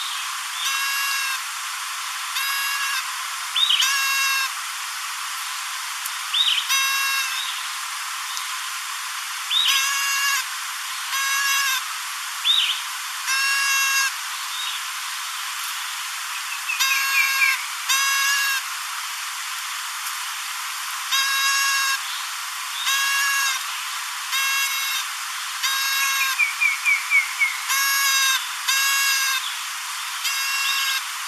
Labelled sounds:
Green-backed Camaroptera (Camaroptera brachyura)
- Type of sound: call
- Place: Bathurst, Eastern Cape, South Africa
- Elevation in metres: 240
- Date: 2015-05-16 10:47